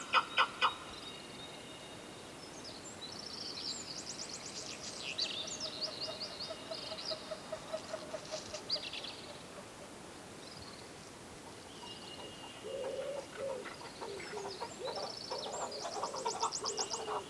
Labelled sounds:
Chukar Partridge (Alectoris chukar)
- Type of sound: song